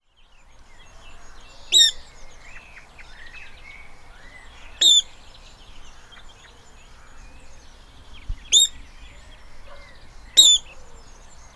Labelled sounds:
Water Rail (Rallus aquaticus)
- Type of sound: alarm call
- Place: Maganey, Kildare, Ireland
- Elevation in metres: 50
- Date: 2017-05-13 09:30
- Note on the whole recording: Adult alarm call against the recorder as there was either a nest or young nearby